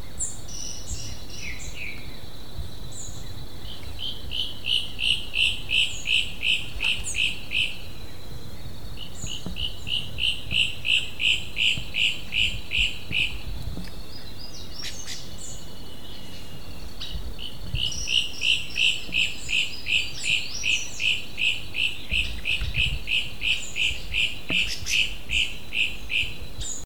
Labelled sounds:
Black-billed Scythebill (Campylorhamphus falcularius)